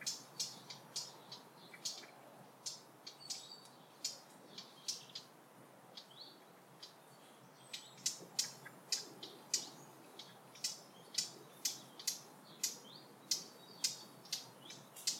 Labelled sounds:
Eurasian Blackcap (Sylvia atricapilla)
- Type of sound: call